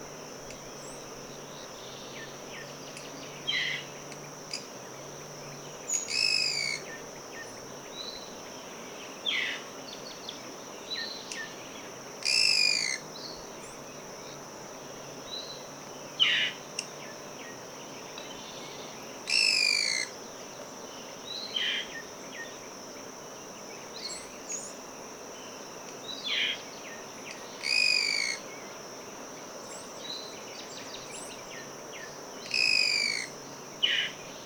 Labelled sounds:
Pale-eyed Pygmy Tyrant (Atalotriccus pilaris)
- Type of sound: song